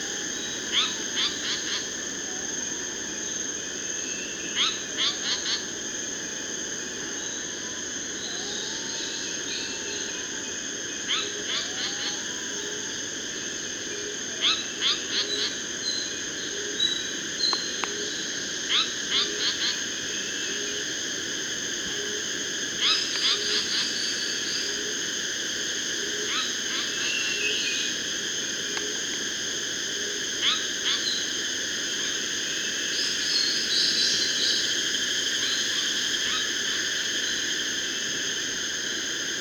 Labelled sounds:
Japanese Paradise Flycatcher (Terpsiphone atrocaudata)
- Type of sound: call
- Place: Orchid Island, Taiwan
- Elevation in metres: 60
- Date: 2020-04-19 16:30